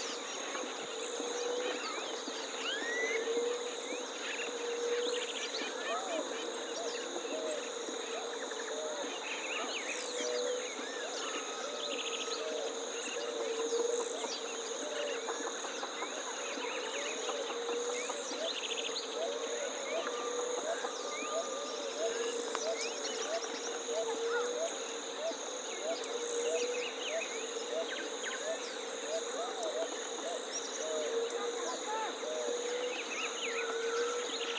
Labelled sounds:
Plain-breasted Ground Dove (Columbina minuta)
- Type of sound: song